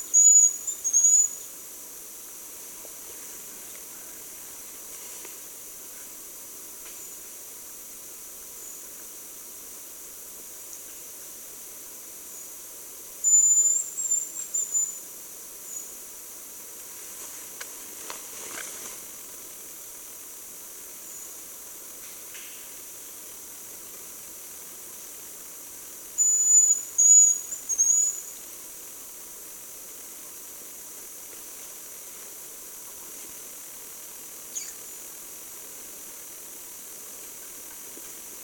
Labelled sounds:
Hazel Grouse (Tetrastes bonasia)